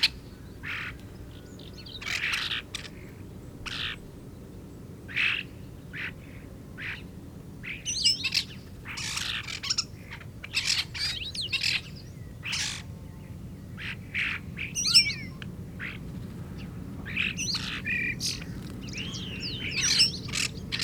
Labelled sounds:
Common Starling (Sturnus vulgaris)